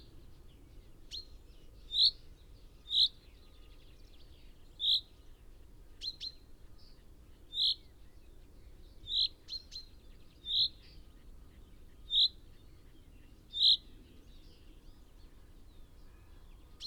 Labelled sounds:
Common Chaffinch (Fringilla coelebs)